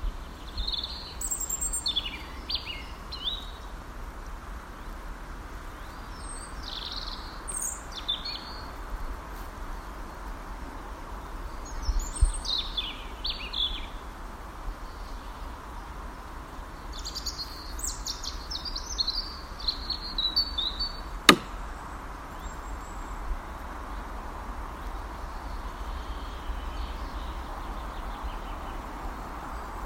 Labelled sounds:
European Robin (Erithacus rubecula)
- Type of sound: song